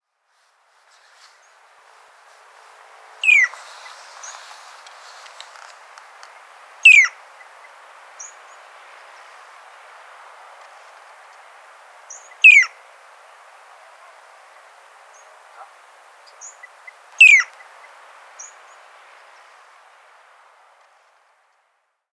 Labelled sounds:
Tawny Antpitta (Grallaria quitensis)
- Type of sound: song
- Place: Visitorcentre ''Brisas'', Nevado del Ruiz, Colombia
- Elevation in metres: 4100
- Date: 2022-07-08 09:51